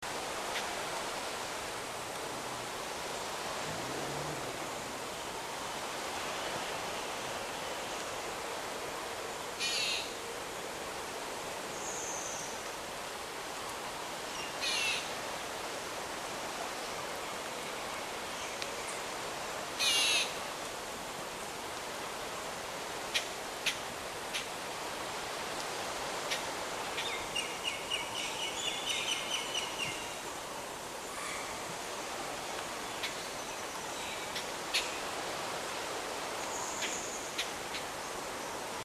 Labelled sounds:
Seychelles Bulbul (Hypsipetes crassirostris)
- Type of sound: call, calls in flock
- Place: hrs Seychelles Baie Beau Vallon, Mahe, Seychelles
- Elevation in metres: 5
- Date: 2012-04-22 12:07